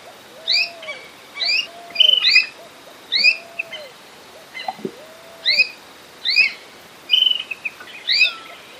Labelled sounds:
Stripe-necked Tody-Tyrant (Hemitriccus striaticollis)
- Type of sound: song
- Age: adult
- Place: Santa Rita do Novo Destino, Goiás, Chácara Jayrson, Brazil
- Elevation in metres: 500
- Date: 2020-06-22 7:07